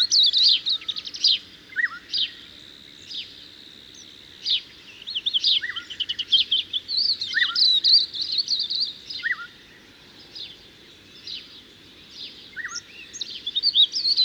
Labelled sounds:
Silvereye (Zosterops lateralis)
- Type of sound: Song